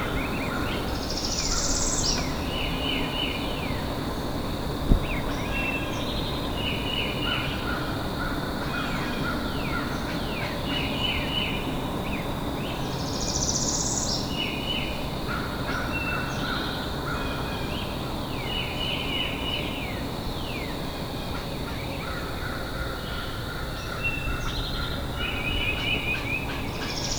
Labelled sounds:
Northern Parula (Setophaga americana)
- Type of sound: song
- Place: Brasstown (near Young Harris), Towns County, Georgia, United States
- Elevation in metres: 600
- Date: 2023-05-27 09:15